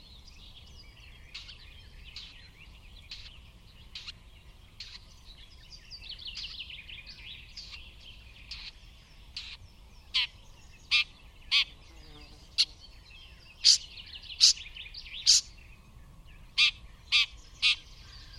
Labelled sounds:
Red-backed Shrike (Lanius collurio)